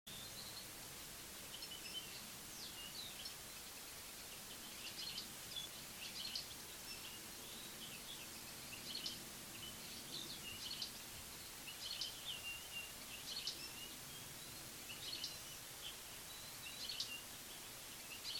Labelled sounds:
European Goldfinch (Carduelis carduelis)
- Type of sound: call, song
- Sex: male
- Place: arroyo algarbe, hinojos, huelva, andalucía, Spain
- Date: 2016-01-14